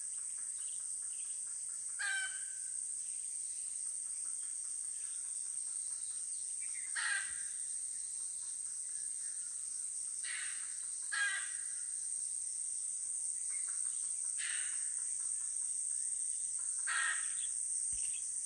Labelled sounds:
Red Junglefowl (Gallus gallus)